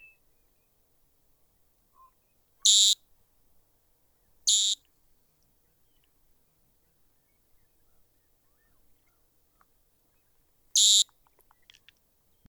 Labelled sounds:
Loggerhead Shrike (Lanius ludovicianus)
- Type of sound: song?